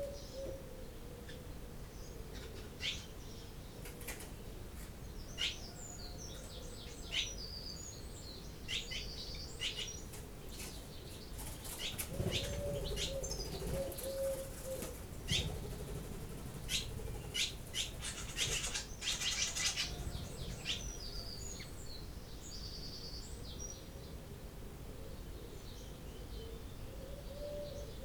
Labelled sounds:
Barn Swallow (Hirundo rustica)